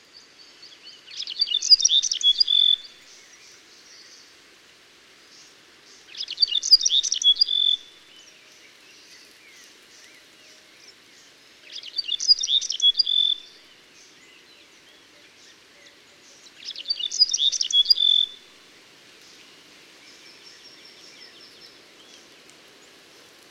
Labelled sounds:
Brown-rumped Bunting (Emberiza affinis)
- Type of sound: song